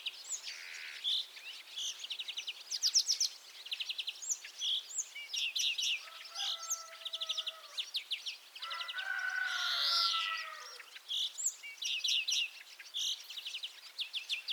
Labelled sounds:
European Greenfinch (Chloris chloris)
- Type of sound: song